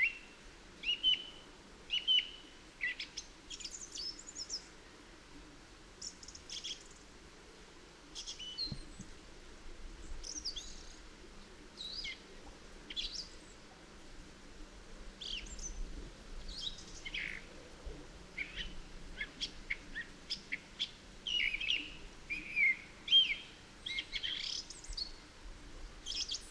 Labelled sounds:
Song Thrush (Turdus philomelos)